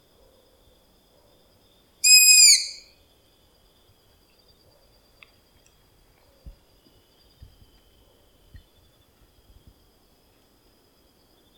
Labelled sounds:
Striped Owl (Asio clamator)
- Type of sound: song
- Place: Peruíbe, Peruíbe, São Paulo, Brazil
- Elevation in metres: 10
- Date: 2017-07-14 20:30